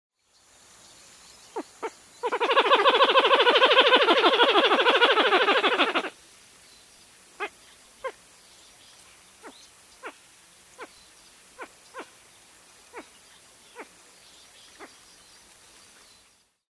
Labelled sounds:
Pied-billed Grebe (Podilymbus podiceps)
- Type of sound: call
- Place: Otay Lakes, San Diego Co., California, United States
- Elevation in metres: 140
- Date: 2020-08-30 06:57